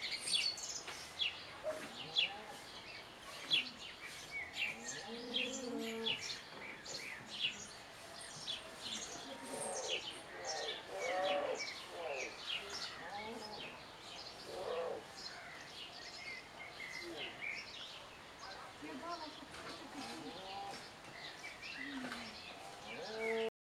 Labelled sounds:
House Sparrow (Passer domesticus)
- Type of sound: song